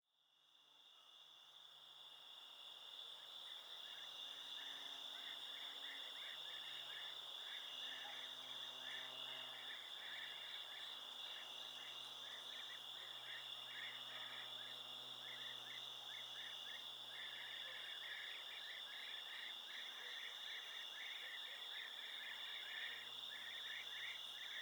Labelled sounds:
European Bee-eater (Merops apiaster)
- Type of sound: nocturnal flight call
- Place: Sakhalvasho, Adjara, Georgia
- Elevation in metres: 340
- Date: 2021-09-15 02:21